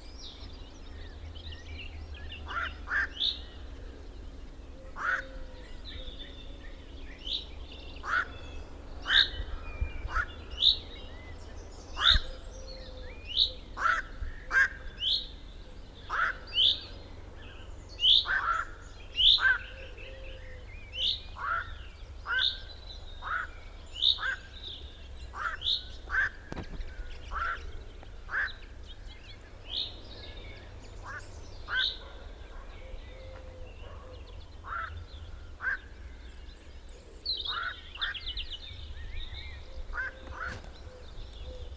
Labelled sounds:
Black-crowned Night Heron (Nycticorax nycticorax)
- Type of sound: call